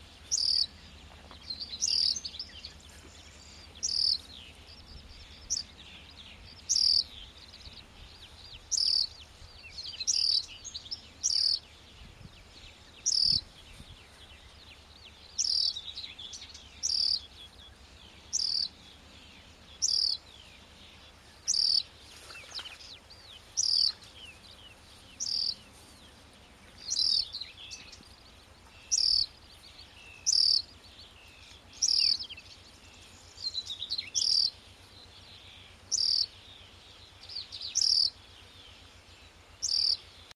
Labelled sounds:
Corn Bunting (Emberiza calandra)
- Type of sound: call